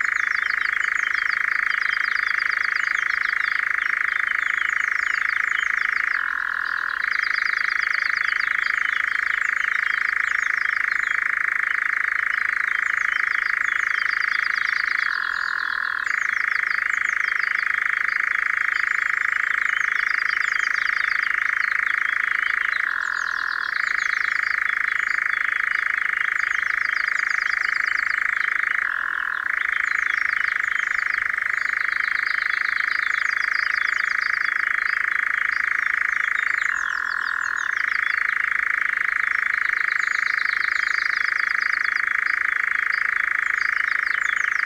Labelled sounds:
European Nightjar (Caprimulgus europaeus)
- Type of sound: song